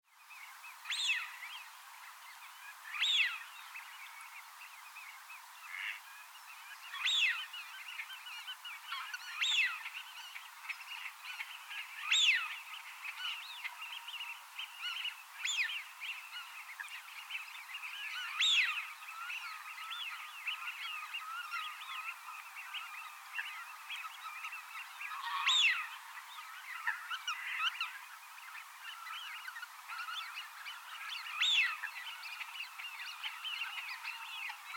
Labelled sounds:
Eurasian Wigeon (Mareca penelope)
- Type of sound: call
- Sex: male
- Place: Buytenpark dgp, Zoetermeer, ZH, Netherlands
- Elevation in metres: -5
- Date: 2014-03-13 11:05